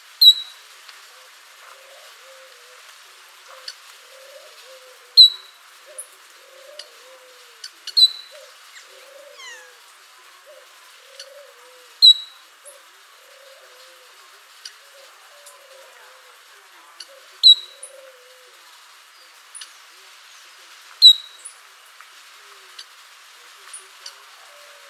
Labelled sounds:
Yellow-shouldered Blackbird (Agelaius xanthomus)
- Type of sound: call